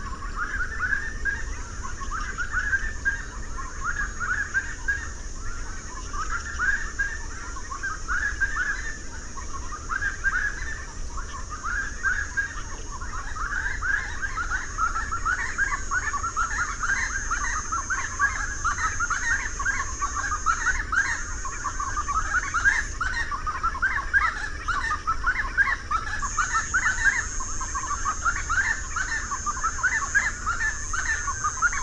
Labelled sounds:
Russet-naped Wood Rail (Aramides albiventris)
- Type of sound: song